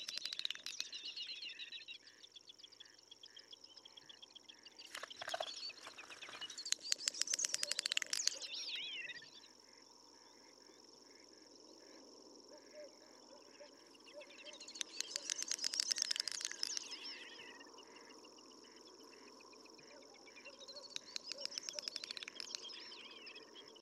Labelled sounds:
Great Snipe (Gallinago media)